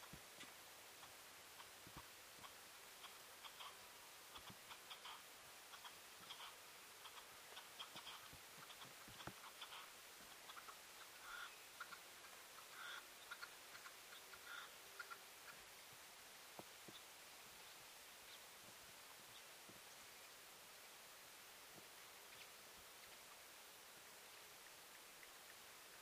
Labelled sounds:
Red-legged Partridge (Alectoris rufa)
- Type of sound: song